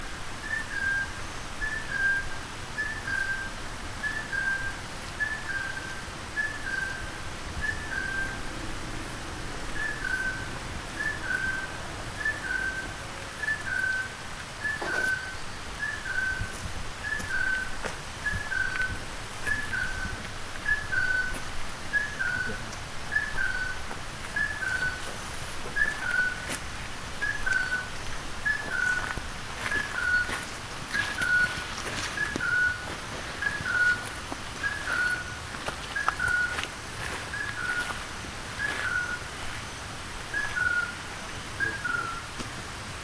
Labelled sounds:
Chestnut-headed Crake (Rufirallus castaneiceps)
- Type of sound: song
- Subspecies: coccineipes
- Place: Reserva Maycu, Nangaritza, Provincia de Zamora Chinchipe, Ecuador
- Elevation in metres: 1000
- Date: 2020-01-31 07:39